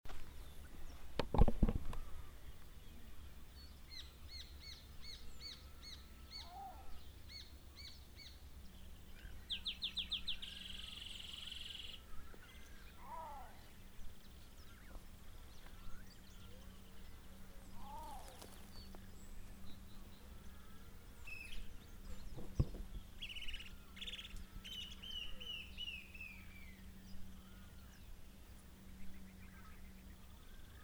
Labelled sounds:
Least Bittern (Ixobrychus exilis)
- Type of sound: song
- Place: Establecimiento Los Picazos, Tres Marias, Formosa, Argentina
- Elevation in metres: 60
- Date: 2011-08-07 07:00